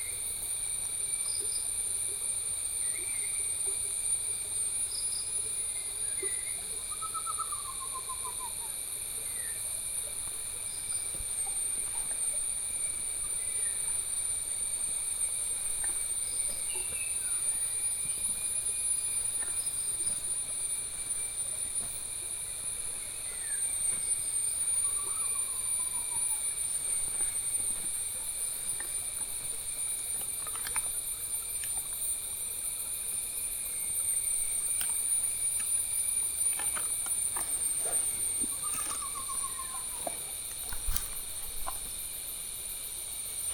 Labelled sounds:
Philippine Trogon (Harpactes ardens)
- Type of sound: call